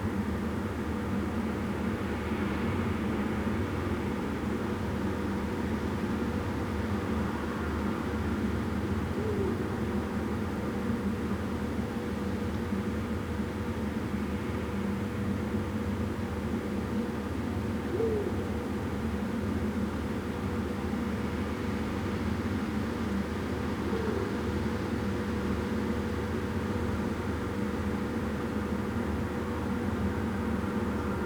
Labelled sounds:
Eurasian Eagle-Owl (Bubo bubo)
- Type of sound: song